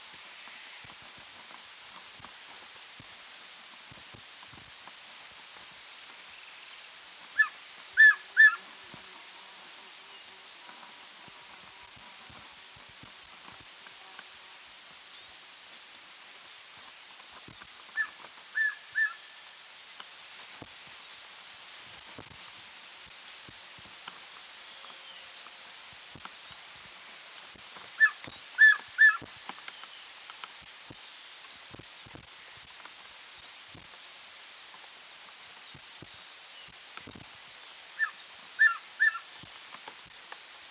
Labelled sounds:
Tawny Antpitta (Grallaria quitensis)
- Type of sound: song